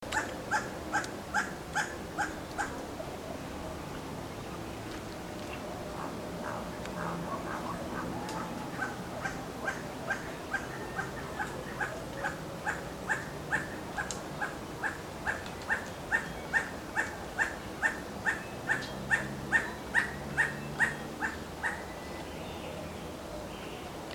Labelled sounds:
Emerald Toucanet (Aulacorhynchus prasinus)
- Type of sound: call, song
- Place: Reserva Natural Privada Chajbaoc, Alta Verapaz, Guatemala
- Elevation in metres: 1300
- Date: 2015-04-05 15:30